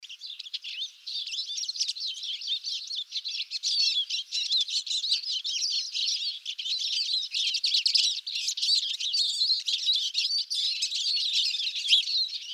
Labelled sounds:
Eurasian Siskin (Spinus spinus)
- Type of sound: song
- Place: Til-Châtel, Côte-d'Or, Burgundy, France
- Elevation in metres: 260
- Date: 2016-02-28 10:00